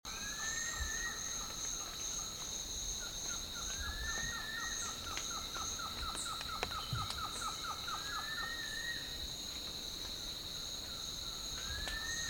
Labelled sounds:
Green-backed Trogon (Trogon viridis)
- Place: PNN Chiribiquete, mesay Alto, Colombia
- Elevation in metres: 350
- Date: 2000-01-01